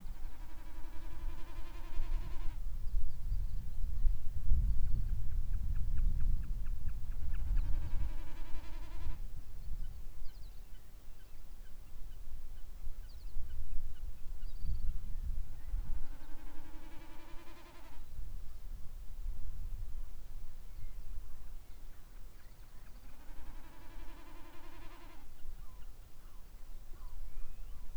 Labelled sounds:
Common Snipe (Gallinago gallinago)
- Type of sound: song
- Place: Escampadouro, Angra do Heroísmo, Azores, Portugal
- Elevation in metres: 500
- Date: 2022-05-07 18:29